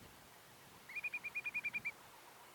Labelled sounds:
Eurasian Whimbrel (Numenius phaeopus)
- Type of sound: flight call
- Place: Vicq-sur-Mer, Manche, Normandy, France
- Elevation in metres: 0
- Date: 2022-05-03 20:30